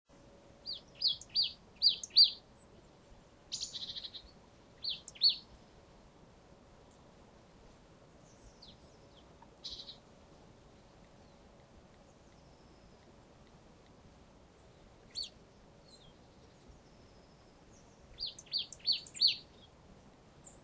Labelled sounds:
Marsh Tit (Poecile palustris)
- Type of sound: call, song
- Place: Oder-Spree (near Storkow (Mark)), Brandenburg, Germany
- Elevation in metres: 40
- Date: 2020-01-13 08:47